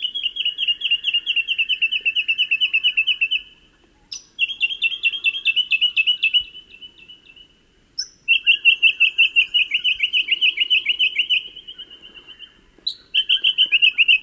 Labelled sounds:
Jacky Winter (Microeca fascinans)
- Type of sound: song